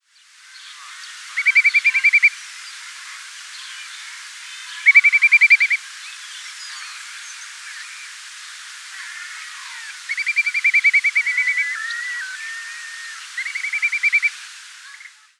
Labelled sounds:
Eurasian Whimbrel (Numenius phaeopus)
- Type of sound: flight call
- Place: Træna, Nordland, Norway
- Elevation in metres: 0
- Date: 2015-08-23 13:00
- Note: migrating